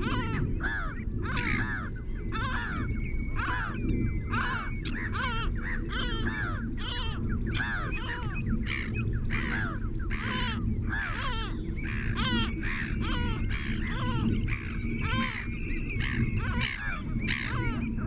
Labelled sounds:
Black-headed Gull (Chroicocephalus ridibundus)
- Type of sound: call